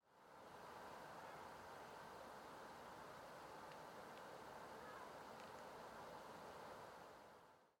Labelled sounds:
Lesser Black-backed Gull (Larus fuscus)
- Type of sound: flight call, nocturnal flight call
- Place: Arrondissement Halle-Vilvoorde (near Linkebeek), Vlaams-Brabant, Vlaams Gewest, Belgium
- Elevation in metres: 40
- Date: 2022-04-27 00:40
- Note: Larus sp. probably Larus fuscus